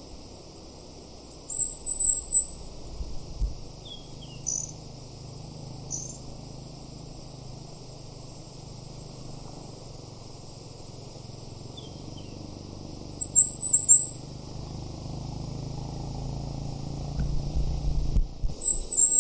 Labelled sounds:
Chestnut-crowned Warbler (Phylloscopus castaniceps)